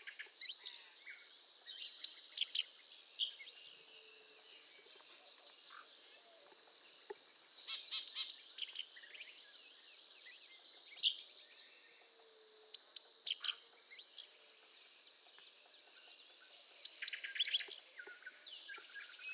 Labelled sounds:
Five-striped Sparrow (Amphispizopsis quinquestriata)
- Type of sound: song